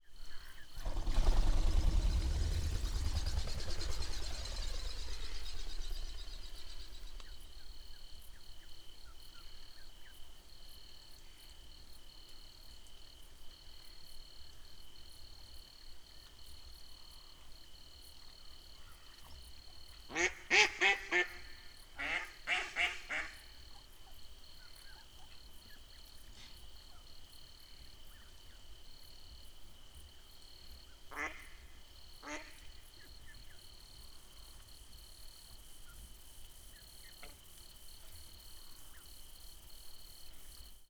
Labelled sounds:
Mallard (Anas platyrhynchos)
- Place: Arrondissement de Château-Chinon (Ville) (near Lormes), Nièvre, Bourgogne-Franche-Comté, France
- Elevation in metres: 280
- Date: 2023-08-19 06:30